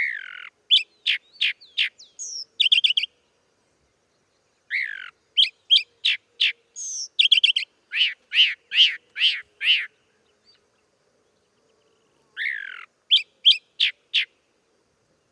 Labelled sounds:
Chalk-browed Mockingbird (Mimus saturninus)
- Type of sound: song